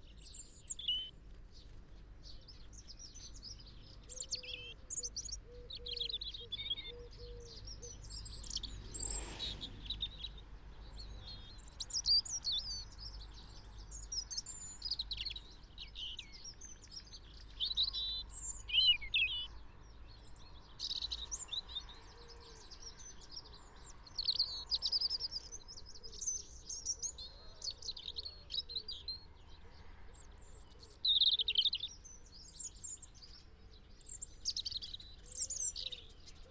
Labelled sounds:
European Robin (Erithacus rubecula)
- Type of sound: song